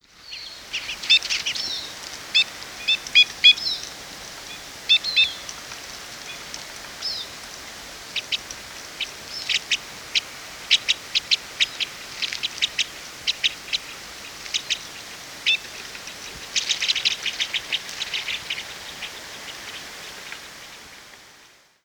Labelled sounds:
Two-barred Crossbill (Loxia leucoptera)
- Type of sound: call, flight call
- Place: Finnbo, Falun Municipality, Dalarnas län, Sweden
- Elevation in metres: 200
- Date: 2019-12-01 12:00